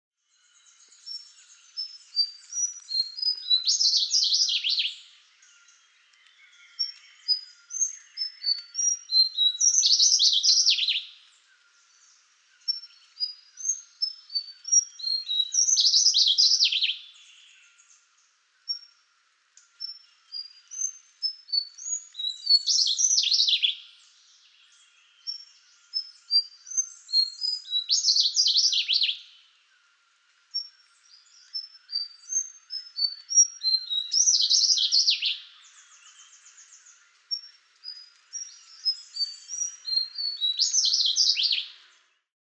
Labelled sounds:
Slaty-bellied Tesia (Tesia olivea)